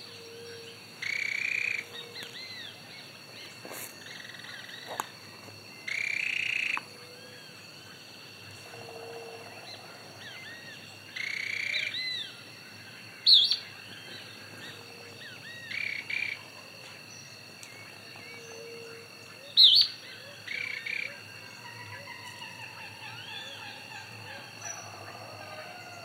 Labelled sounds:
Yellow Tyrannulet (Capsiempis flaveola)